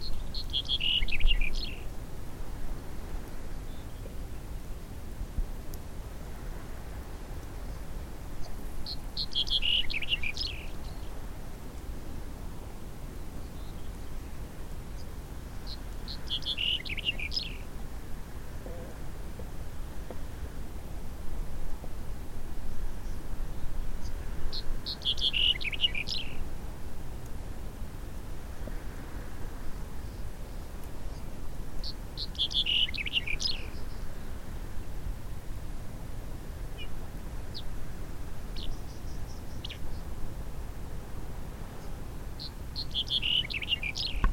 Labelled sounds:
Black-headed Bunting (Emberiza melanocephala)
- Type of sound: song
- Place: Golden Beach, Cyprus
- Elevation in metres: 50
- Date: 2012-04-26